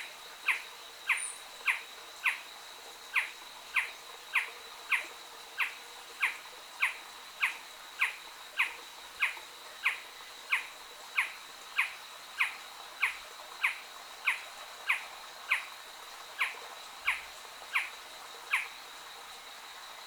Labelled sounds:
Rufous-vented Tapaculo (Scytalopus femoralis)
- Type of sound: song